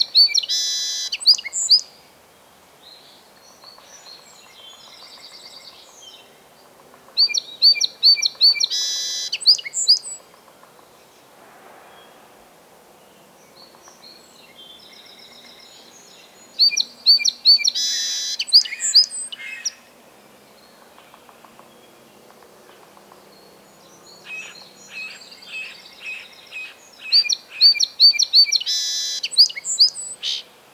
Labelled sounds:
Song Sparrow (Melospiza melodia)
- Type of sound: song